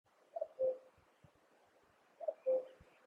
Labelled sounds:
Common Cuckoo (Cuculus canorus)
- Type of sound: song
- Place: Innerferrera, Hinterrhein, Graubünden, Switzerland
- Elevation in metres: 2000
- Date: 2017-06-20 20:00